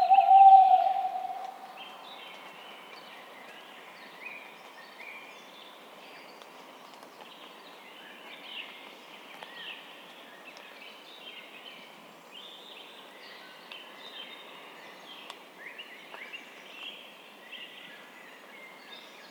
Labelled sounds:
Tawny Owl (Strix aluco)
- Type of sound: song